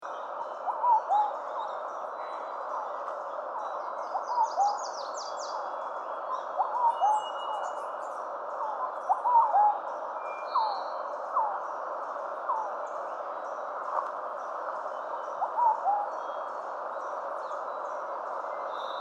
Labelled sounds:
Ruddy Pigeon (Patagioenas subvinacea)
- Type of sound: song
- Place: Finca Lerida, Panama
- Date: 2015-03-04 09:00